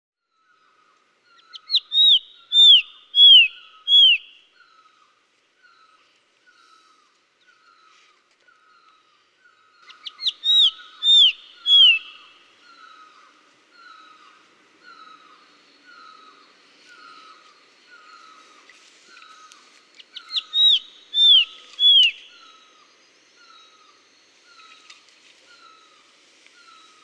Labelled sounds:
Black-winged Cuckooshrike (Lalage melaschistos)
- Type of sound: song
- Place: Eagle Nest, Lama camp area, Arrunachal Pradesh, India
- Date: 2018-03-30 15:00